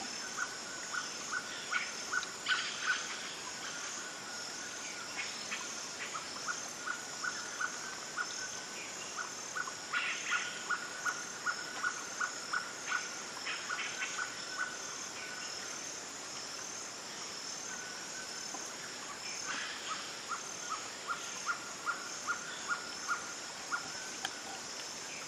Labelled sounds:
Amazonian Trogon (Trogon ramonianus)
- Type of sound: song
- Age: adult
- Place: Ponte dos incapazes, Porto Velho, Rondônia, Brazil
- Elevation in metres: 90
- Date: 2023-08-05 8:28
- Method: in the hand